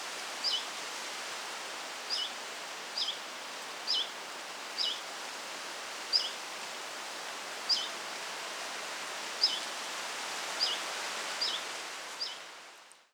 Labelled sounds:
Common Chiffchaff (Phylloscopus collybita)
- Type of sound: sweeoo call